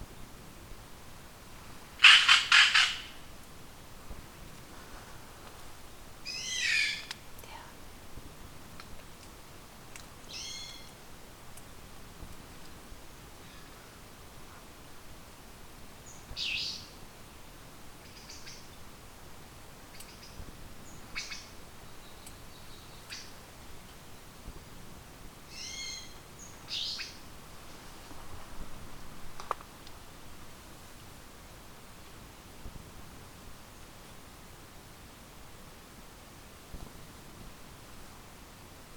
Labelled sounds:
Vogelkop Bowerbird (Amblyornis inornata)
- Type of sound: call